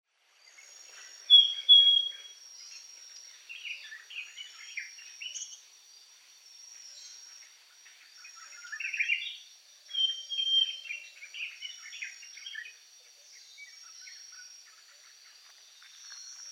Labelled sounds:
Green Hylia (Hylia prasina)
- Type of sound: song
- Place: northern section along road, Kibale Forest, W Uganda, Uganda
- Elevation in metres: 1400
- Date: 2015-03-06 08:40